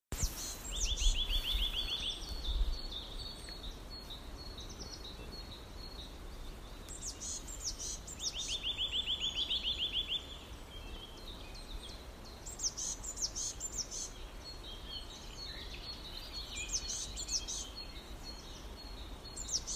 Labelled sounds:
Eurasian Blue Tit (Cyanistes caeruleus)
- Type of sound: call, song
- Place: Mittelsachsen (near Freiberg), Chemnitz, Sachsen, Germany
- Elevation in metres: 460
- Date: 2020-04-16 16:30
- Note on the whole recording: A blue tit, whose contact calls and song could be heard on a sunny afternoon in an uncultivated part of the municipal woods of Freiberg (Saxony). Sitting on a birch tree located next to a path, the titmouse jumped back and forth quickly between branches at a height of about five metres